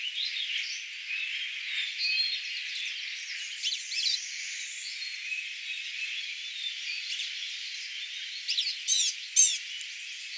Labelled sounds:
Blue-grey Gnatcatcher (Polioptila caerulea)
- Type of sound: song